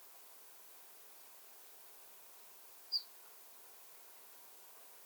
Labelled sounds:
Ortolan Bunting (Emberiza hortulana)
- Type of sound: flight call, nocturnal flight call
- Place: Arnhem, Arnhem, Gelderland, Netherlands
- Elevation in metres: 10
- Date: 2019-08-23 01:01